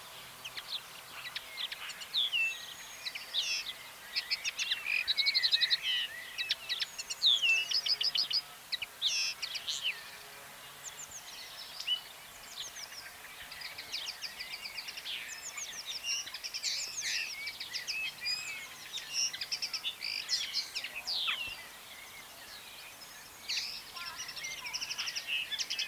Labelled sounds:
Common Linnet (Linaria cannabina)
- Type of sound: call, song
- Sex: male
- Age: adult
- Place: Rodersdorf, Dorneck, Solothurn, Switzerland
- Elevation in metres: 360
- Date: 2023-04-15 16:33